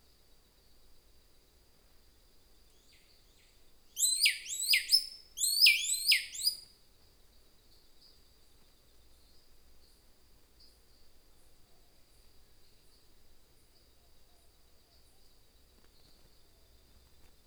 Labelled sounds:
Cinnamon-vented Piha (Lipaugus lanioides)
- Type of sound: song